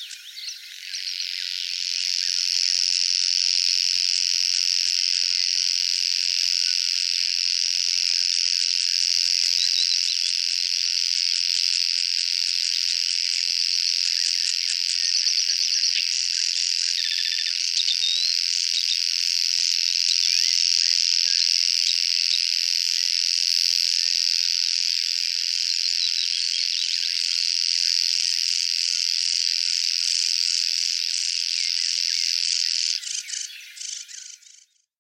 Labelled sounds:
Savi's Warbler (Locustella luscinioides)
- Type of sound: aberrant song